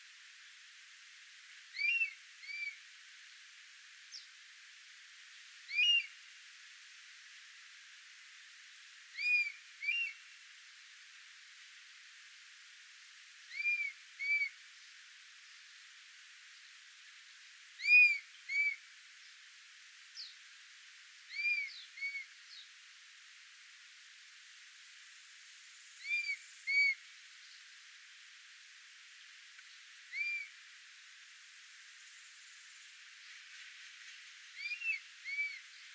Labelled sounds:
European Honey Buzzard (Pernis apivorus)
- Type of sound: flight call
- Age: adult
- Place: Tombeek Kerkstraat (near Overijse), Vlaams-Brabant, Vlaanderen, Belgium
- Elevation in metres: 50
- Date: 2020-08-17 12:00